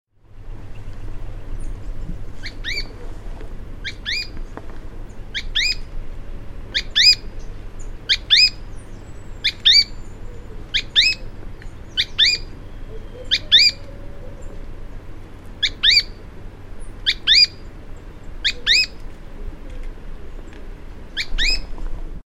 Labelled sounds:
Azara's Spinetail (Synallaxis azarae)
- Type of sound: song?
- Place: Bosque Paja Blanca, Chotas, Cajamarca, Peru
- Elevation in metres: 2970
- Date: 2008-08-05 17:55